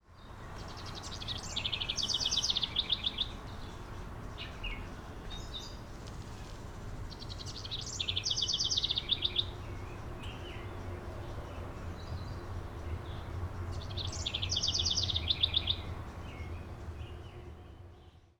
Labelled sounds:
House Wren (Troglodytes aedon)
- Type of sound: song
- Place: Loyalist (near Prince Edward), Prince Edward County, Ontario, Canada
- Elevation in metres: 80
- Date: 2020-07-17 07:00